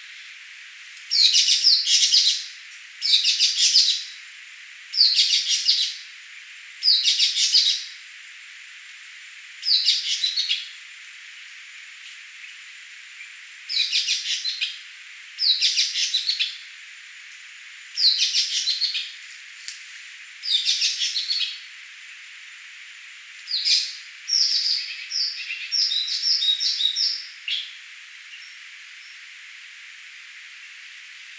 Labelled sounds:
Common Square-tailed Drongo (Dicrurus ludwigii)
- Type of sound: call